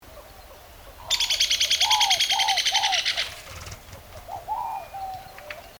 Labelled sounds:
Ladder-backed Woodpecker (Dryobates scalaris)
- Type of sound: call
- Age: adult
- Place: Cibola Valley Conservation Area, La Paz County, Arizona, United States
- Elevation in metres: 80
- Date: 2020-05-25 06:30
- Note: About 5m away in cottonwood plantation with mixed shrub understory